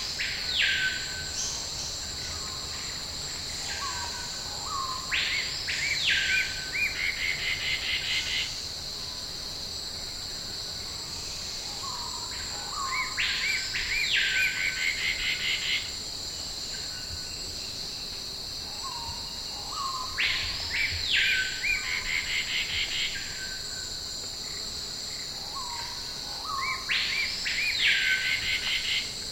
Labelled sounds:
Pearly Antshrike (Megastictus margaritatus)